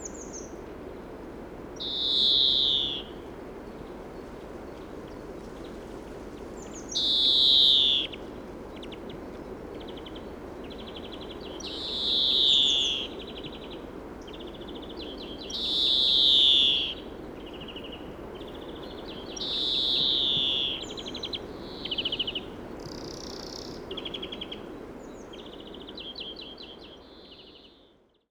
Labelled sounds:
European Greenfinch (Chloris chloris)
- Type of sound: call